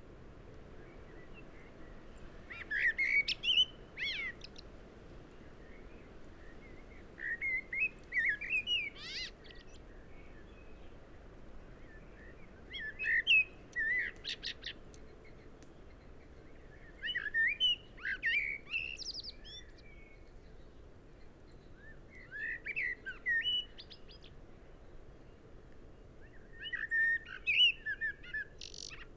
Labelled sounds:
Common Blackbird (Turdus merula)
- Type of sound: song